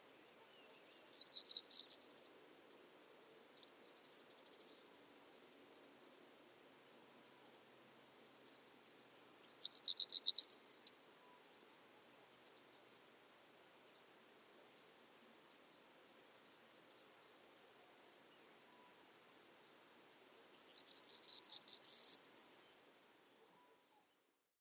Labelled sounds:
Yellowhammer (Emberiza citrinella)
- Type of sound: song